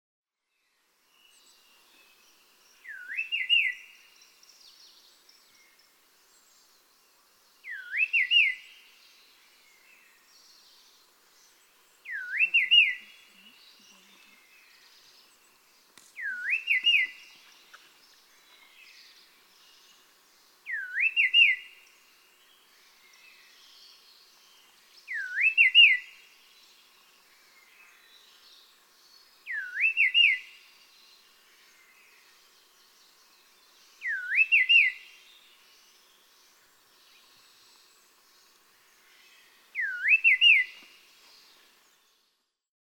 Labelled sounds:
Elliot's Laughingthrush (Trochalopteron elliotii)
- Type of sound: song
- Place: Beishan National Forest Park, Qinghai, China
- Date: 2019-07-07 07:30